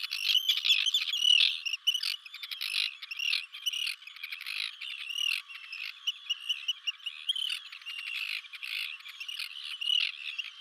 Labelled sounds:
Arctic Tern (Sterna paradisaea)
- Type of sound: call